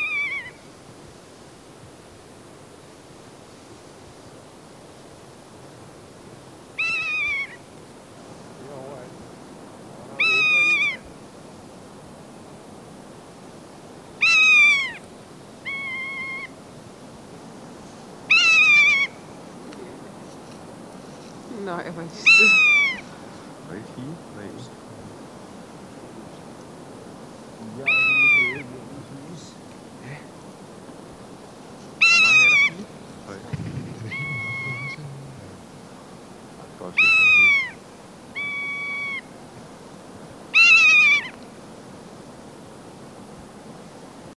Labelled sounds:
Rough-legged Buzzard (Buteo lagopus)
- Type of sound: calls by pair near nest